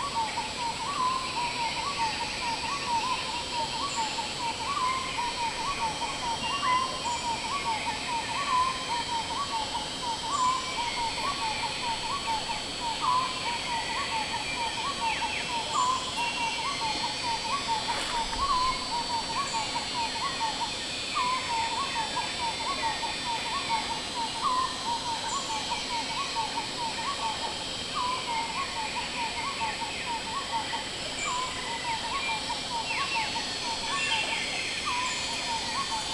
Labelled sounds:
Spotted Wood Quail (Odontophorus guttatus)
- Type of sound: song